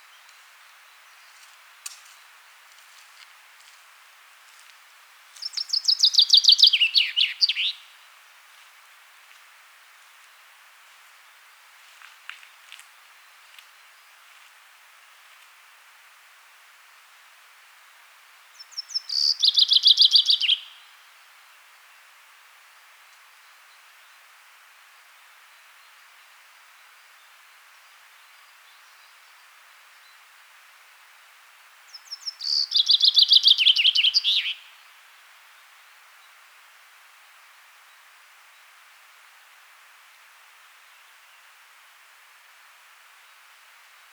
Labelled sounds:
Common Chaffinch (Fringilla coelebs)
- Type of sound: song